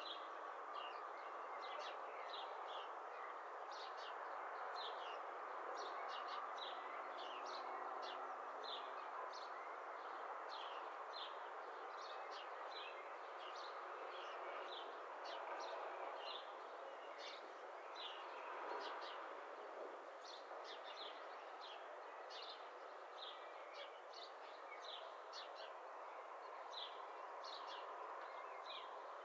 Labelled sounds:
Common Blackbird (Turdus merula)
- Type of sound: song